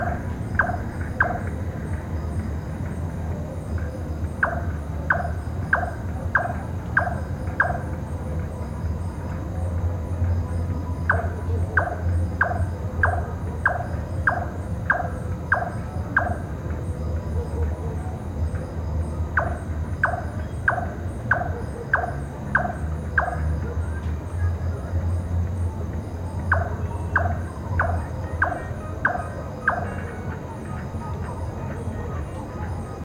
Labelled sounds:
Large-tailed Nightjar (Caprimulgus macrurus)
- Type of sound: call
- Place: Dehradun, Dehradun, Uttarakhand, India
- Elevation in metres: 600
- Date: 2019-04-13 09:00
- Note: Bird calling from trees near the guest house